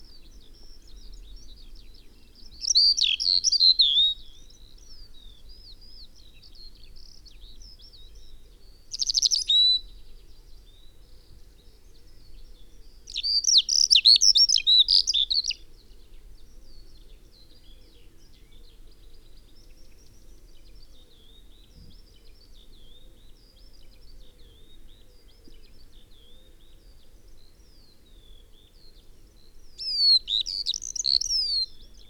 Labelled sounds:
Eurasian Skylark (Alauda arvensis)
- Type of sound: song
- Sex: male
- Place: Ryedale District (near Helperthorpe), North Yorkshire, England, United Kingdom
- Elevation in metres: 80
- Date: 2011-07-03 05:19
- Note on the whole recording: Skylark song ... not filtered ... parabolic ... singing on a post ... then takes to the air